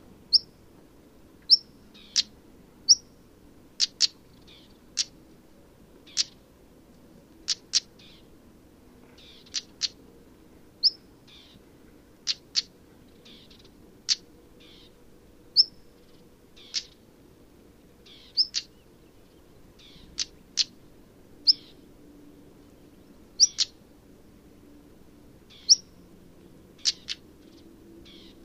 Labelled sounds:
European Stonechat (Saxicola rubicola)
- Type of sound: call